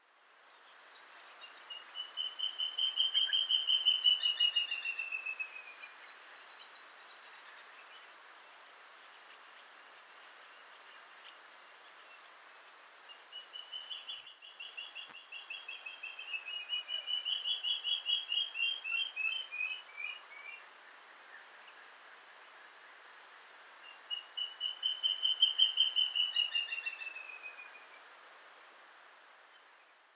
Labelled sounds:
Senegal Thick-knee (Burhinus senegalensis)
- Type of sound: song
- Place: Kafountine, Bignona, Casamance, Senegal
- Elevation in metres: 2
- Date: 2019-05-17 19:30